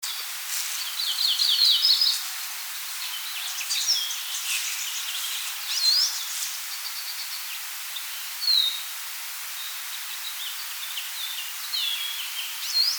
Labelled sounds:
Audubon's Warbler (Setophaga auduboni)
- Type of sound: song
- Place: Columbia Childrens Arboretum, Portland, Multnomah County, Oregon, United States
- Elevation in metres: 0
- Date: 2020-04-09 13:26